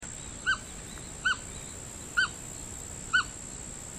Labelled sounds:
Limpkin (Aramus guarauna)
- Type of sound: call
- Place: Banhado do Maçarico region, Rio Grande, Rio Grande do Sul, Brazil
- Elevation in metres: 2
- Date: 2011-12-13 14:00
- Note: In bulrush marsh